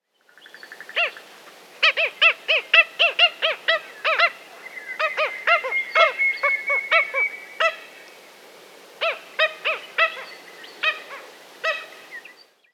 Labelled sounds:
Pied Stilt (Himantopus leucocephalus)
- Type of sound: call
- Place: Tibooburra, New South Wales, Australia
- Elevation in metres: 180
- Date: 2016-09-06 05:30